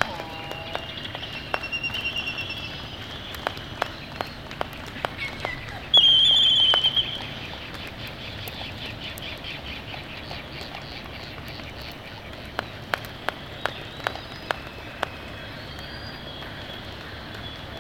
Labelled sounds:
Laysan Albatross (Phoebastria immutabilis)